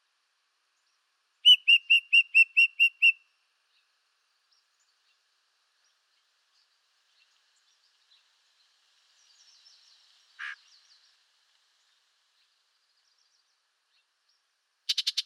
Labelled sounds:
Yellow-breasted Chat (Icteria virens)
- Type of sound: song